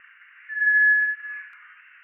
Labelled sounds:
Cinereous Tinamou (Crypturellus cinereus)
- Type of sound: song
- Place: Cristalino Jungle Lodge, MT, Brazil
- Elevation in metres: 260
- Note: Recorded in 2018, but day and time are uncertain